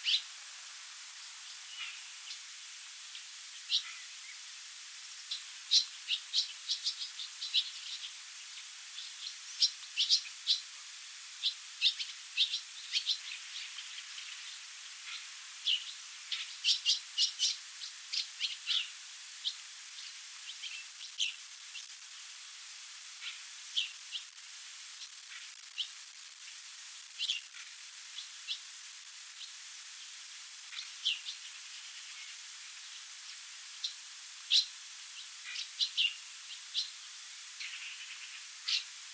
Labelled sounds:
Red-rumped Swallow (Cecropis daurica)
- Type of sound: flight call